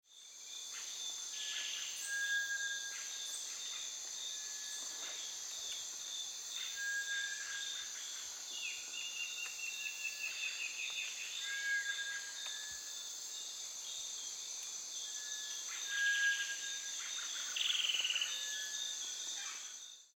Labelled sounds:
Ocellated Woodcreeper (Xiphorhynchus ocellatus)
- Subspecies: ocellatus
- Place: Borba, Amazonas, Brazil
- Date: 2009-07-15